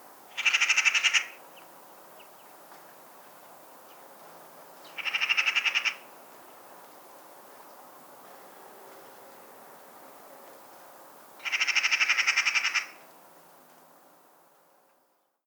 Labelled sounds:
Eurasian Magpie (Pica pica)
- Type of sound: call